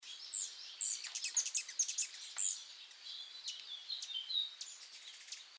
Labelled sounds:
Allen's Hummingbird (Selasphorus sasin)
- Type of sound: call, chase call, wing whine
- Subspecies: sasin
- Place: Portal, Arizona, United States
- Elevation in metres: 1400
- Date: 2011-07-10 13:18
- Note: adult male; rare fall migrant in this area; 3rd recording of this individual